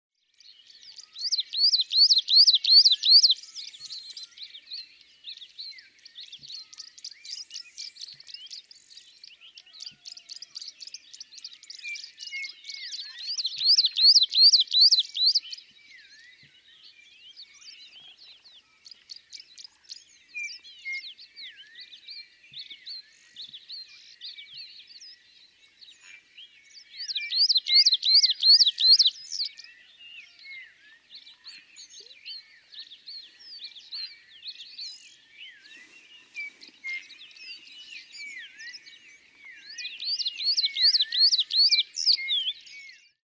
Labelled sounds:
Golden-breasted Bunting (Emberiza flaviventris)
- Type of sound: song
- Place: Ladysmith area, Kwazulu-Natal, South Africa
- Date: 2014-10-27 07:00